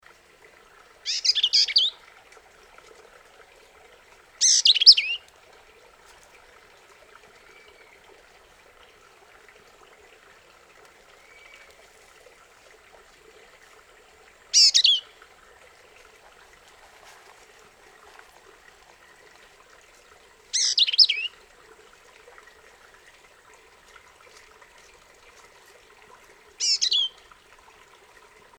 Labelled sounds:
Dwarf Vireo (Vireo nelsoni)
- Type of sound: song
- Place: Hwy 175 Oaxaca to Tuxtepec route, Oaxaca, Mexico
- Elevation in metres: 1700
- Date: 2013-04-03 18:20
- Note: natural vocalization; song from a male bird moving at mid-level through 2m high dense scrub along a drainage. While singing the bird was moving slowly, switching perched between most song strophes